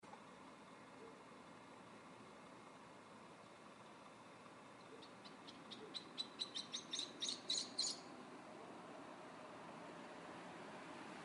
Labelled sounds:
Austral Pygmy Owl (Glaucidium nana)
- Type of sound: flight call
- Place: Máfil, Valdivia Province, Los Ríos Region, Chile
- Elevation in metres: 30
- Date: 2013-06-18 23:15